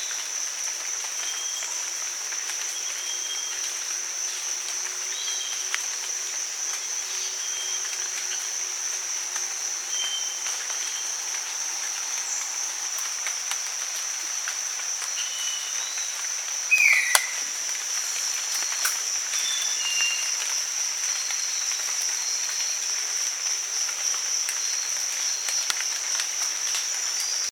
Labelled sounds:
Tschudi's Woodcreeper (Xiphorhynchus chunchotambo)
- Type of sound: call